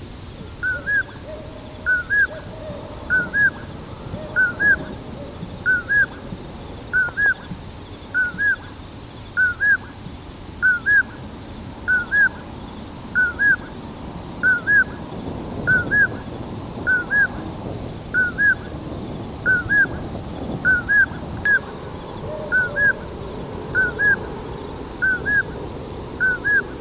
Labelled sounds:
Common Poorwill (Phalaenoptilus nuttallii)
- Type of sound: song